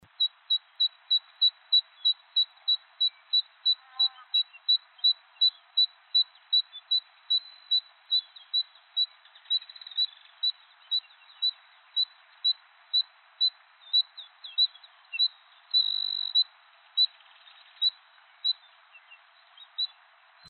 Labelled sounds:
Dwarf Tinamou (Taoniscus nanus)
- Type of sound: call
- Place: Tapira, Minas Gerais State, Brazil
- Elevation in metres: 1100
- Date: 2006-02-06 08:00